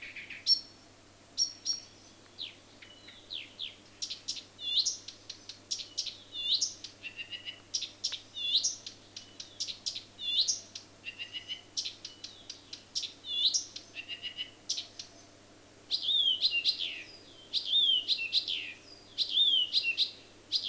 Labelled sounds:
Blyth's Reed Warbler (Acrocephalus dumetorum)